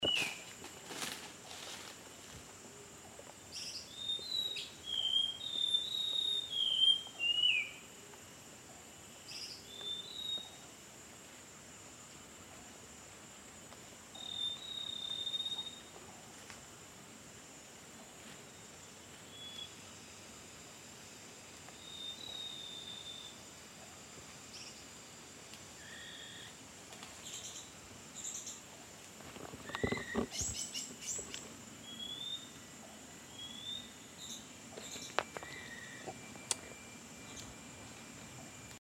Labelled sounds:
White-tailed Flycatcher (Cyornis concretus)
- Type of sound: song
- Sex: male
- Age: adult
- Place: Phukhao Thong, Sukhirin District, Narathiwat, Thailand
- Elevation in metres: 600
- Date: 2021-07-29 12:30